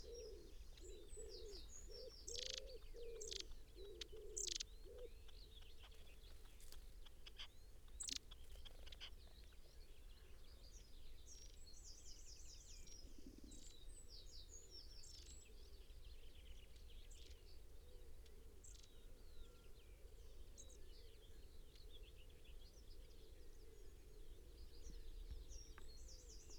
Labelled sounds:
Long-tailed Tit (Aegithalos caudatus)
- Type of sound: call
- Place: Ryedale District (near West Lutton), North Yorkshire, England, United Kingdom
- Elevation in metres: 100
- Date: 2015-05-22 05:42